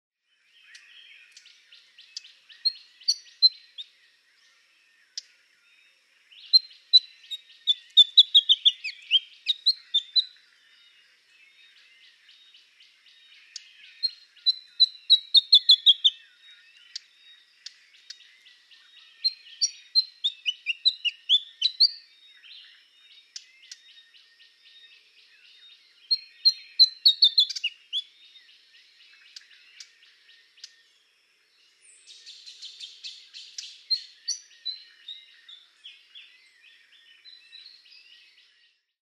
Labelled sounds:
Olive Sunbird (Cyanomitra olivacea)
- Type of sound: song
- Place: Oribi gorge, Kwazulu-Natal, South Africa
- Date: 2014-10-31 07:00